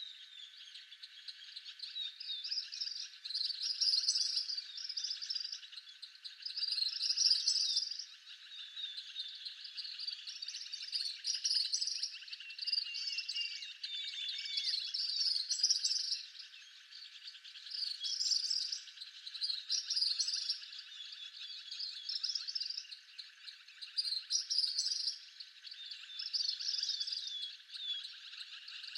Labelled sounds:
Tropical Kingbird (Tyrannus melancholicus)
- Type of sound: dawn song